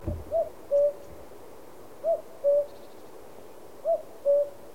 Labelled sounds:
Common Cuckoo (Cuculus canorus)
- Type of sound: song
- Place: Straumsbukta SNI, Norway
- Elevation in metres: 25
- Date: 2011-06-24 12:00
- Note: Zoom H4n internal mics